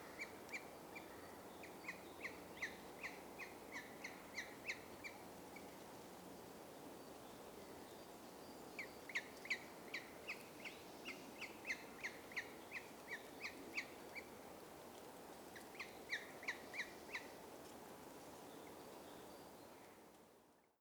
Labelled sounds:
Grey-headed Woodpecker (Picus canus)
- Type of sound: call